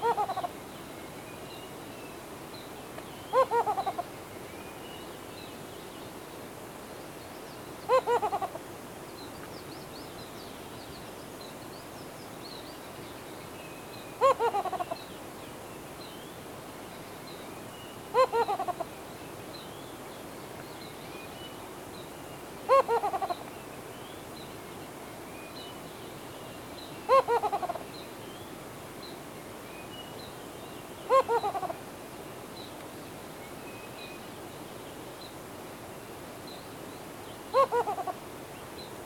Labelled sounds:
Jocotoco Antpitta (Grallaria ridgelyi)